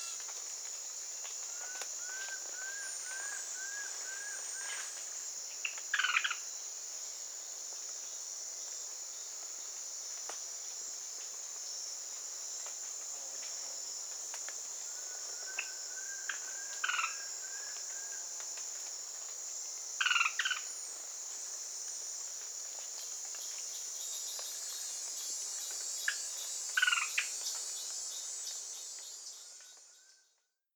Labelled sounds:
Rusty-fronted Tody-Flycatcher (Poecilotriccus latirostris)
- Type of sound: call